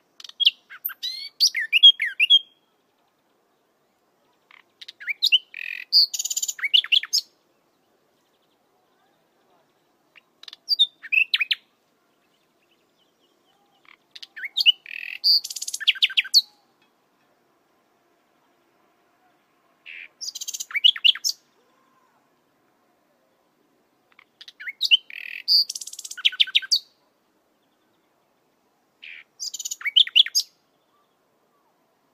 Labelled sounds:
Common Nightingale (Luscinia megarhynchos)
- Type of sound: aberrant